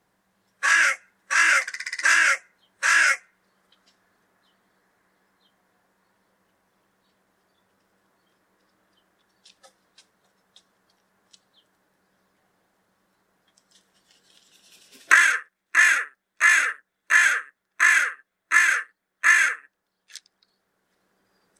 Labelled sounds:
Hooded Crow (Corvus cornix)
- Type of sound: call
- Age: adult
- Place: Berlin-Kreuzberg, Germany
- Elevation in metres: 40
- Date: 2022-06-03 08:00
- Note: Hooded crow calling, another one responds with rattle sound. Urban enviroment with trees and bushes in the vicinity. Blue sky, 18°C temperature and light wind. Recorded with a small, hidden recorder set to continuous recording. NR, HPF applied